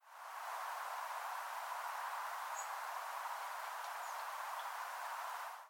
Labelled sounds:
European Robin (Erithacus rubecula)
- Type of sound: flight call
- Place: Hällögern; Västerbotten, Sweden
- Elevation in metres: 20
- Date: 2019-10-03 03:30
- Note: Nocturnal migrant overhead. NocMig recording